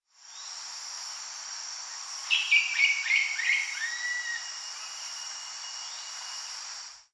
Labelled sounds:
Elegant Woodcreeper (Xiphorhynchus elegans)
- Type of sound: call
- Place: Pantiacolla Lodge, Madre de Dios, Peru
- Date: 2009-07-28 11:00
- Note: ID certainty 100%. (Archiv. tape 546 side A track 13 seq. A)